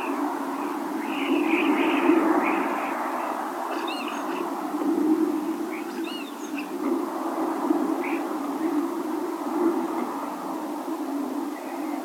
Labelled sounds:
Common Starling (Sturnus vulgaris)